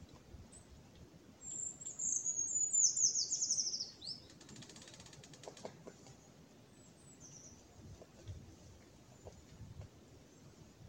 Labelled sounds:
Eurasian Treecreeper (Certhia familiaris)
- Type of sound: song
- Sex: male
- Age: adult
- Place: Kopačevo, Općina Bilje, Osijek-Baranja County, Croatia
- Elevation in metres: 80
- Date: 2022-02-08 11:30
- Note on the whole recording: same bird as: XC701015; male singing low on the trunk (cca 1-2m) while foraging; two other singing males in a circle of around 100 m; when encountered sang for about 25 minutes with pauses of 1-2 minutes or shorter; habitat: riparian swamp forest consisting mainly of tall and dense willow trees and poplars